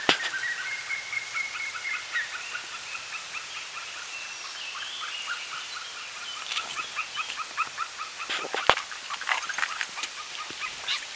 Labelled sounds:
White-tailed Eagle (Haliaeetus albicilla)
- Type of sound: call
- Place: Struga, Sveti Đurđ, Općina Sveti Đurđ, Varaždin County, Croatia
- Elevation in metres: 150
- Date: 2022-07-17 13:10
- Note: XC738285